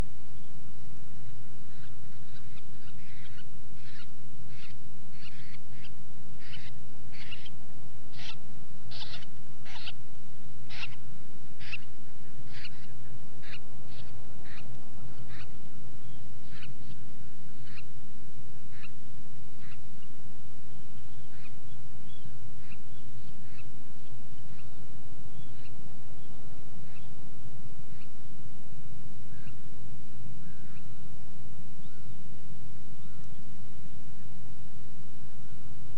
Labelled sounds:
Common Snipe (Gallinago gallinago)
- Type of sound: nocturnal flight call
- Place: Carne, Wexford, County Wexford, Ireland
- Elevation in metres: 0
- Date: 2022-07-15 02:00